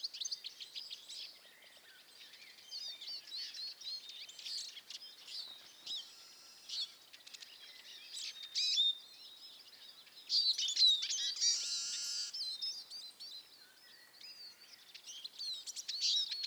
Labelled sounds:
Eurasian Siskin (Spinus spinus)